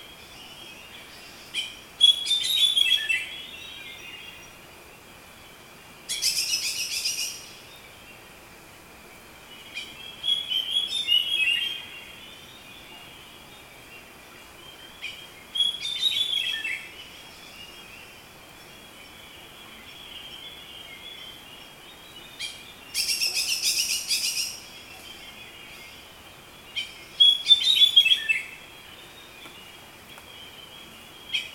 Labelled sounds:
Visayan Bulbul (Hypsipetes guimarasensis)